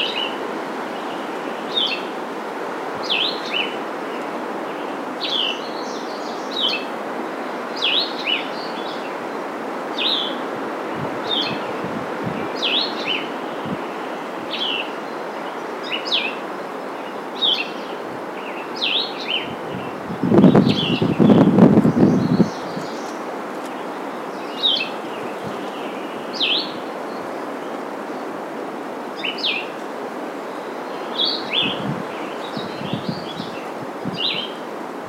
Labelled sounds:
Cassin's Vireo (Vireo cassinii)
- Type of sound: song